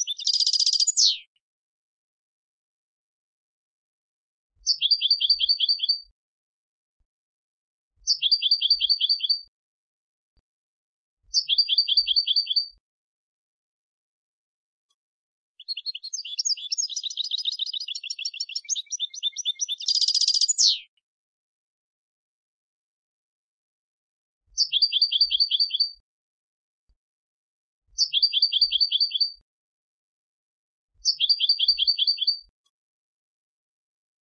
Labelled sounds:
European Goldfinch (Carduelis carduelis)
- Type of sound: song